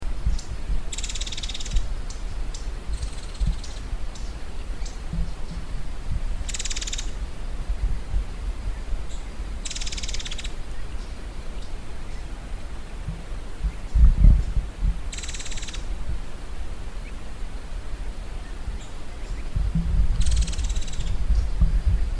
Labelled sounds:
Ferruginous Antbird (Drymophila ferruginea)
- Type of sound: call
- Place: São Miguel Arcanjo, São Paulo, Brazil
- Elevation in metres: 800
- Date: 2011-06-22 06:00
- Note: FNJV 30274